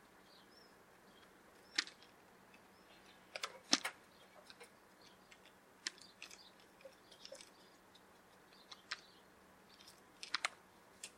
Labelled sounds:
Hooded Crow (Corvus cornix)